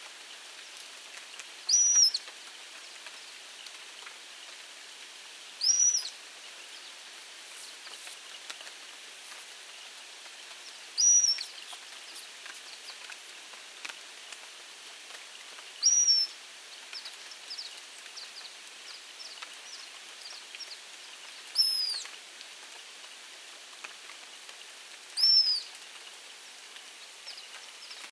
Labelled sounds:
Mouse-colored Thistletail (Asthenes griseomurina)
- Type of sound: call